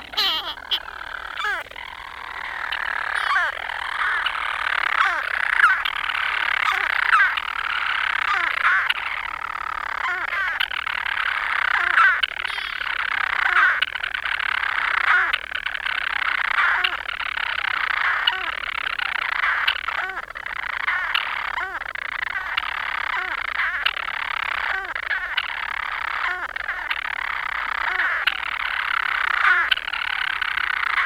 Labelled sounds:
European Storm Petrel (Hydrobates pelagicus)